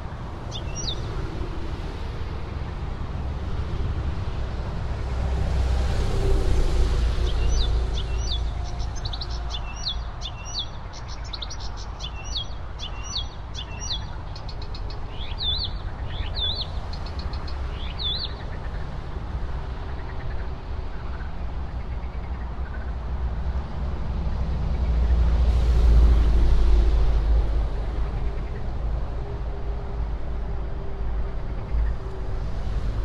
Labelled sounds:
Blyth's Reed Warbler (Acrocephalus dumetorum)
- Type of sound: song